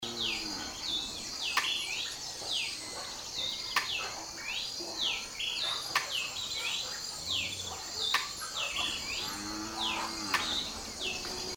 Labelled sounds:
Red-capped Cardinal (Paroaria gularis)
- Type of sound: song
- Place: Finca Las Delicias - Valparaíso, Caquetá, Colombia
- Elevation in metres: 240
- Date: 2021-04-04 13:00